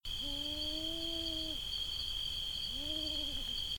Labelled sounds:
Arabian Eagle-Owl (Bubo milesi)
- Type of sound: song
- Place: رعد, Dhofar Governorate, Oman
- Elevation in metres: 340
- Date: 2019-11-18 19:07
- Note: Not Filtered